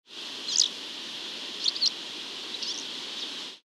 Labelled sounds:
Eurasian Crag Martin (Ptyonoprogne rupestris)
- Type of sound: flight call
- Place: Saint-Christophe-en-Oisans, Isère, Rhône-Alpes, France
- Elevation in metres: 2400
- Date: 2011-05-20